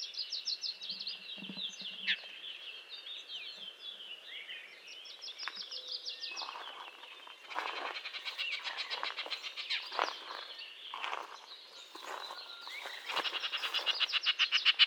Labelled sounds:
Bullock's Oriole (Icterus bullockii)